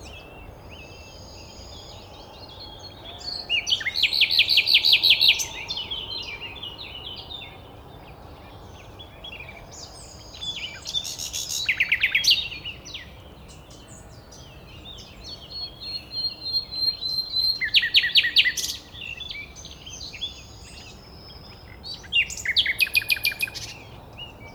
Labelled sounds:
Common Nightingale (Luscinia megarhynchos)
- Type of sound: song